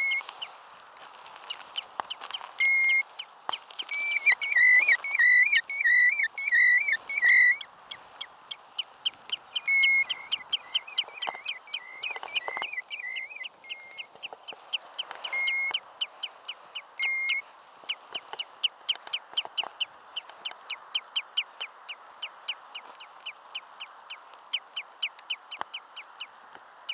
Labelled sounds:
European Golden Plover (Pluvialis apricaria)